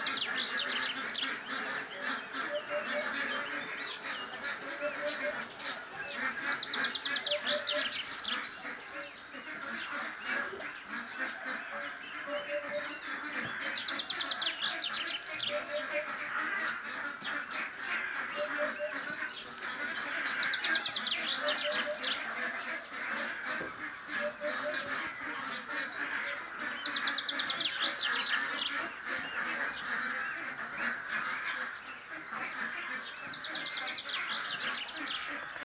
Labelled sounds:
Eurasian Hoopoe (Upupa epops)
- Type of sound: song